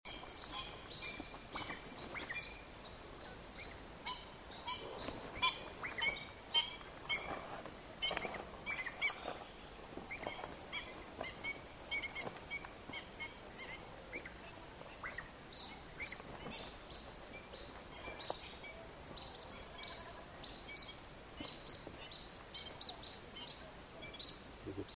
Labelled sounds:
Black-winged Stilt (Himantopus himantopus)
- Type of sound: flight call
- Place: Sheq River, near Hadibo, Socotra, Yemen
- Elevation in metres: 20
- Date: 2014-01-02 19:30
- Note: Calling at night along a flooded wadi in the date groves here; the musical "kwip" calls and a later series in the foreground are Lichtenstein's Sandgrouse, the Stilts have the usual nasal "kip" alarm notes